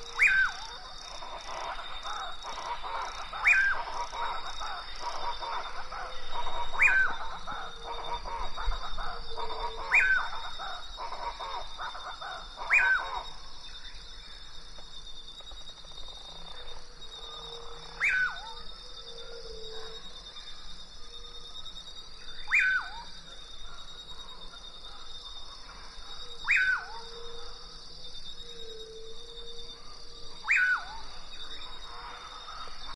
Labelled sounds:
Pauraque (Nyctidromus albicollis)
- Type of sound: song